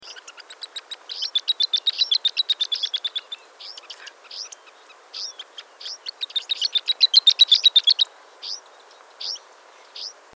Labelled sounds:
Scale-throated Earthcreeper (Upucerthia dumetaria)
- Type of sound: song
- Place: Embalse El Yeso, Chile
- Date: 2010-02-13 07:40